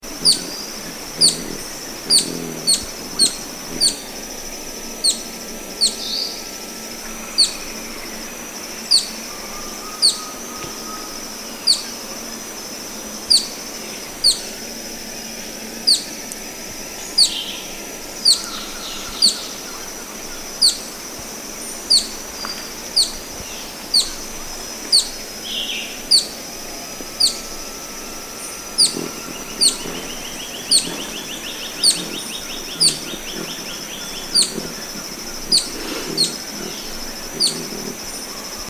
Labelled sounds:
Long-billed Starthroat (Heliomaster longirostris)
- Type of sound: canto
- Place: Serra da Curiosidade, Carolina-MA, Maranhão, Brazil
- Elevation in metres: 330
- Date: 2016-04-16 08:45
- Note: remarks:Fotografia; habitat:Mata Úmida de Baixão; recorder:Sony PCM-M10; microphone:Sennheiser ME-066; volume setting:7.; weather:Ensolarado